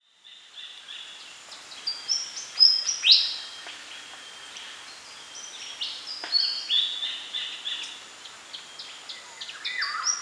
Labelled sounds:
Malaysian Pied Fantail (Rhipidura javanica)
- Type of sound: song
- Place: Kuala Selangor, Selangor., Malaysia
- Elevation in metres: 10
- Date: 2017-01-15 10:00
- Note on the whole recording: several individuals foraging on the mangrove floor and middle-storey